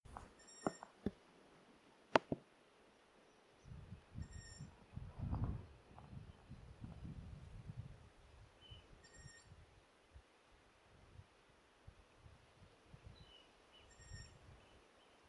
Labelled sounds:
Long-eared Owl (Asio otus)
- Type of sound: call
- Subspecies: otus
- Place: Aurich (near Norderney), Niedersachsen, Germany
- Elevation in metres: 0
- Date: 2018-06-07 00:15
- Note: Heard calling from within a pine. Even though it can't have been high up I wasn't able to find it in the tree and it remained unimpressed by my torch light